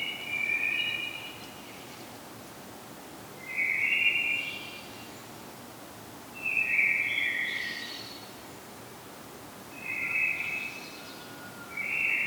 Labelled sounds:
Common Blackbird (Turdus merula)
- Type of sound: song